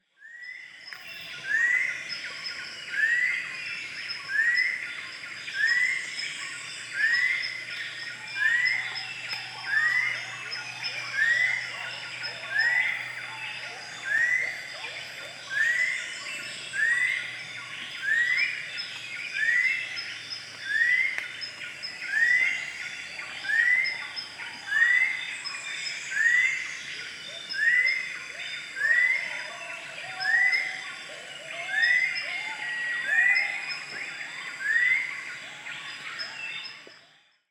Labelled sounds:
Rufous-collared Kingfisher (Actenoides concretus)
- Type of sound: song
- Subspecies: concretus
- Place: Ulu Muda, Kedah (nr Earth Lodge), Malaysia
- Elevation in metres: 120
- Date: 2018-03-21 08:00